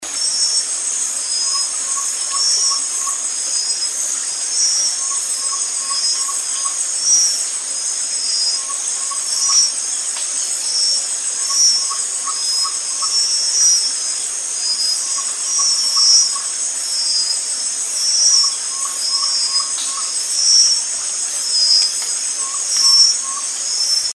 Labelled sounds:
White-spotted Flufftail (Sarothrura pulchra)
- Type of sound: song
- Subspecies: pulchra
- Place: Atewa Farmbush, Sagyimase, Ghana
- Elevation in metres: 300
- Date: 2010-03-05
- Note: from an overgown creek